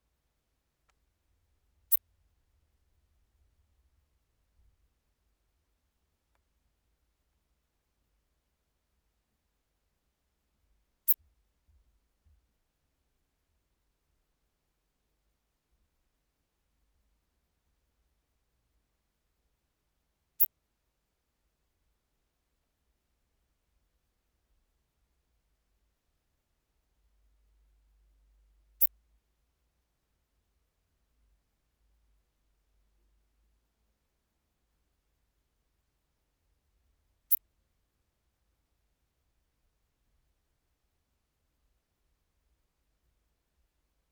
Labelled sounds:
Straight-keeled Saddle Bush-cricket (Steropleurus recticarinatus)
- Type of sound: calling song